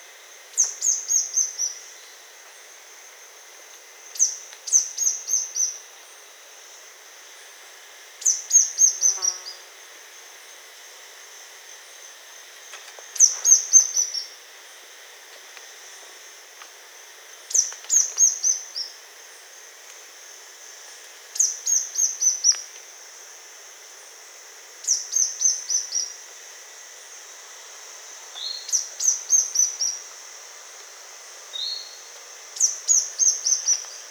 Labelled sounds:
Ornate Stipplethroat (Epinecrophylla ornata)
- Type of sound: song
- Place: Quebrada Mishquiyacu, Moyobamba, San Martin, Peru
- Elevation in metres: 1100
- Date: 2023-11-07 09:30